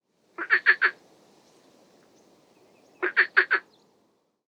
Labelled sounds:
Balkan frog (Pelophylax kurtmuelleri)
- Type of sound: advertisement call
- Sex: male
- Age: adult
- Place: Daviaud - Lim023 - Fauquerie, France
- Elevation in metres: 0
- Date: 2023-04-20 09:37